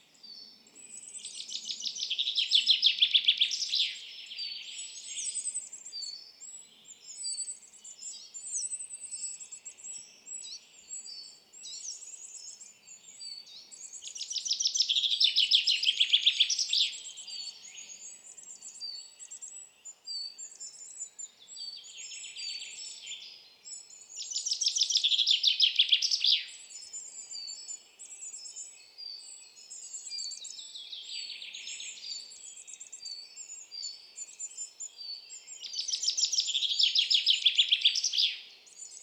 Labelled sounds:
Common Chaffinch (Fringilla coelebs)
- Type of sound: song